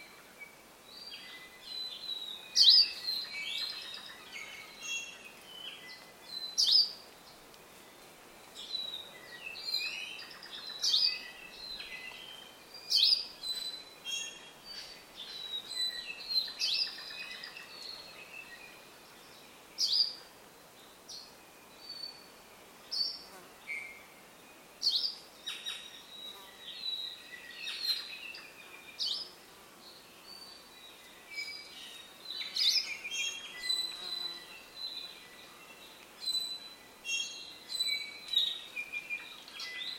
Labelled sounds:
Hawaii Creeper (Loxops mana)
- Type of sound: call